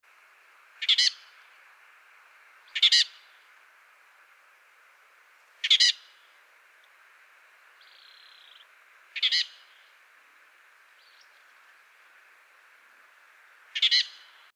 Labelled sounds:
Austral Blackbird (Curaeus curaeus)
- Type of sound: call
- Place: PN Yerba Loca, Chile
- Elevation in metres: 2100
- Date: 2014-03-09 07:30